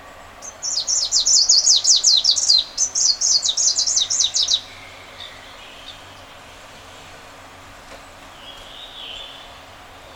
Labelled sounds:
Greenish Warbler (Phylloscopus trochiloides)
- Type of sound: song